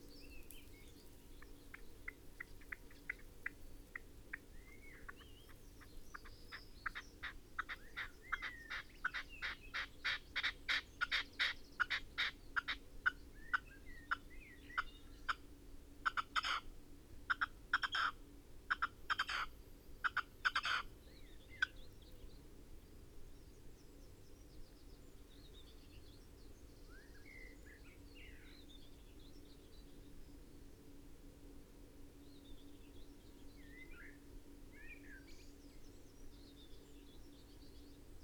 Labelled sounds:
Red-legged Partridge (Alectoris rufa)
- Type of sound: call
- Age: adult
- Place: Ryedale District, (near Helperthorpe), North Yorkshire, England, United Kingdom
- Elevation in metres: 80
- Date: 2021-07-25 06:35
- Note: Red-legged partridge territorial call ... dpa 4060s in parabolic to MixPre3 ... not edited ... background noise